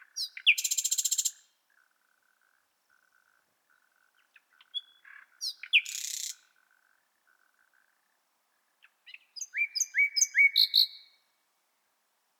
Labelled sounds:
Common Nightingale (Luscinia megarhynchos)
- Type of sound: song